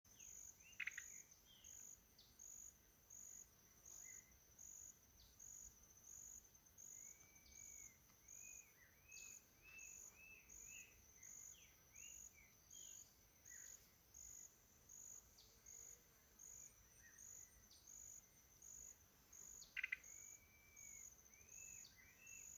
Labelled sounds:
Ochre-faced Tody-Flycatcher (Poecilotriccus plumbeiceps)
- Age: adult
- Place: Misiones; Parque Nacional Iguazu, Argentina
- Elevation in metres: 190